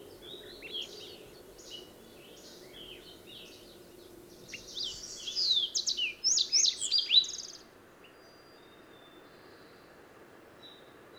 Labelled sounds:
Sooty Fox Sparrow (Passerella unalaschcensis)
- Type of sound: song